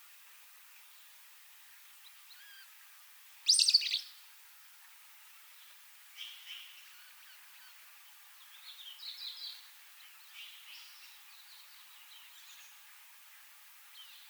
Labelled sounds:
Sulphur-bellied Flycatcher (Myiodynastes luteiventris)
- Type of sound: song